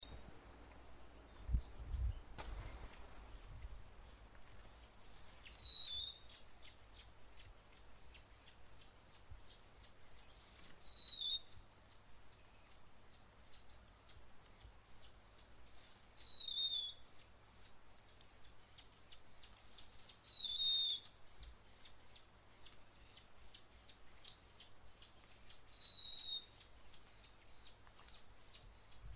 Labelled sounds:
Buff-breasted Mountain Tanager (Dubusia taeniata)
- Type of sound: song
- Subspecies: taeniata
- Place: Reserva Tapichalaca, Valladolid, Zamora-Chinchipe, Ecuador
- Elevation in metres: 2500
- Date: 2005-12-18 15:00